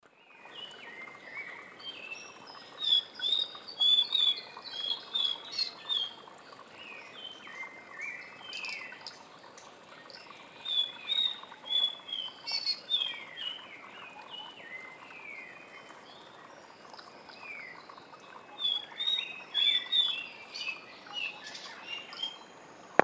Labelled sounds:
Rubeho Akalat (Sheppardia aurantiithorax)
- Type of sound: song
- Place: Ukaguru Mts., Tanzania
- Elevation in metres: 1000
- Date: 2017-11-20 09:00